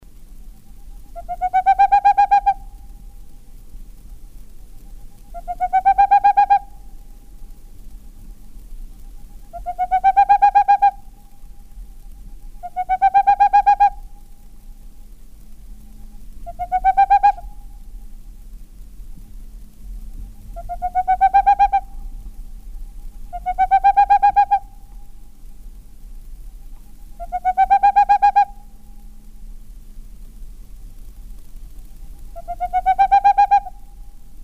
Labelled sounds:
Boreal Owl (Aegolius funereus)
- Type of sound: song
- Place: Courtivron, France
- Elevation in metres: 340
- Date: 1987-03-17